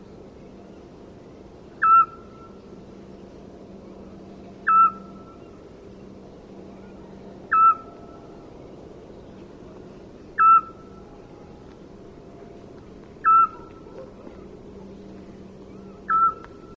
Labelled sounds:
Eurasian Scops Owl (Otus scops)
- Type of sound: song